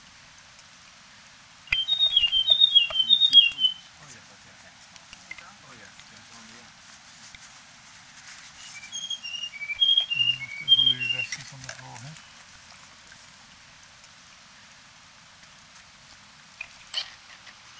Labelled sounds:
Chinese Blue Flycatcher (Cyornis glaucicomans)
- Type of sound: song
- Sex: male
- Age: adult
- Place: Longcanggou, Yingjing, Sichuan, China
- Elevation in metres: 1800
- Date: 2016-06-11 08:30